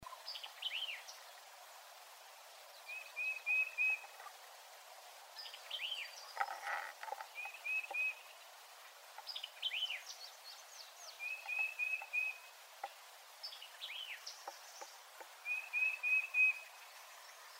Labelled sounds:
White-eyed Vireo (Vireo griseus)
- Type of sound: song
- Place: Raven Run, Fayette County, Kentucky, United States
- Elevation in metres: 280
- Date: 2015-05-22 10:00